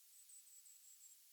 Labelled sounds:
Goldcrest (Regulus regulus)
- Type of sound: call
- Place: Plouharnel, Morbihan, Bretagne, France
- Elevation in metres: 10
- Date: 2019-10-28 16:30
- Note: a one sequency call